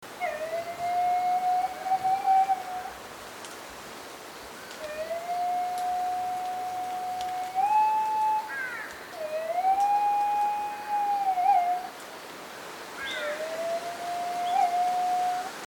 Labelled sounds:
Taiwan Green Pigeon (Treron formosae)
- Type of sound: call
- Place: Iriomotejima, Ryukyu Islands, Japan
- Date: 2001-01-01
- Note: bird calling from tree